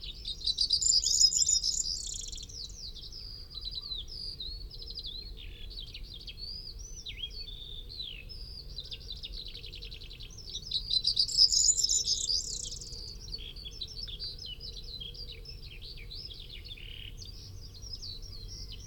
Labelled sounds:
Corn Bunting (Emberiza calandra)
- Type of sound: song